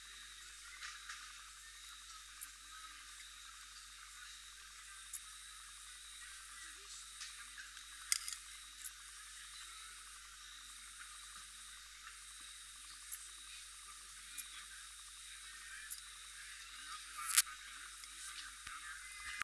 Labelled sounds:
Epiros Bright Bush-cricket (Poecilimon gracilioides)
- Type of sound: calling song